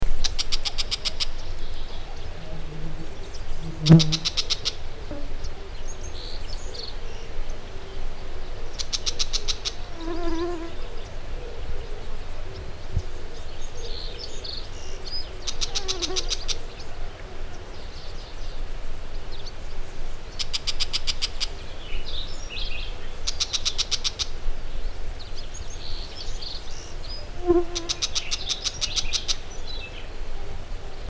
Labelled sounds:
Brown Shrike (Lanius cristatus)
- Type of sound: call
- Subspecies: confusus
- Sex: male
- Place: Honghe National Nature Reserve, Heilongjiang, China
- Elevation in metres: 50
- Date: 2012-07-01 04:40
- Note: [Possibly an alarm call.]